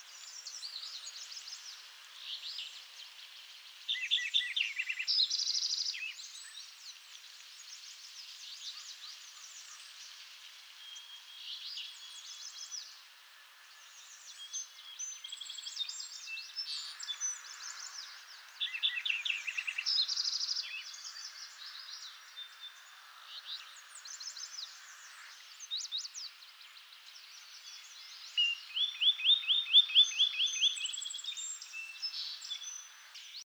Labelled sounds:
Spotted Sandpiper (Actitis macularius)